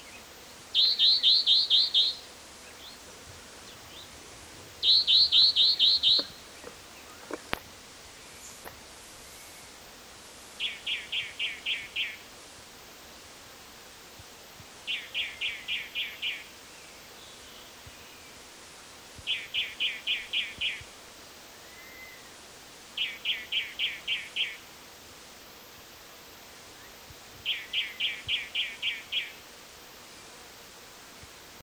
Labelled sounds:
Mangrove Vireo (Vireo pallens)
- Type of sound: song